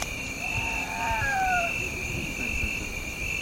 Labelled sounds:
Brown Wood Owl (Strix leptogrammica)
- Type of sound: call
- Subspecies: indranee
- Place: Tamhini, Pune, India
- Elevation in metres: 600
- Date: 2011-03-16 02:57
- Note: Possibly a juvenile begging for food?